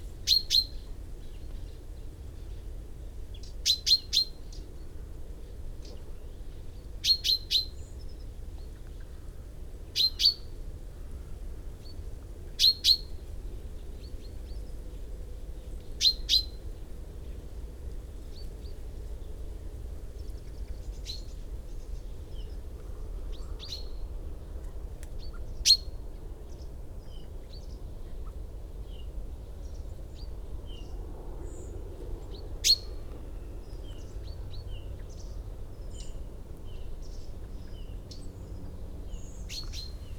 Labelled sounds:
Common Chaffinch (Fringilla coelebs)
- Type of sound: call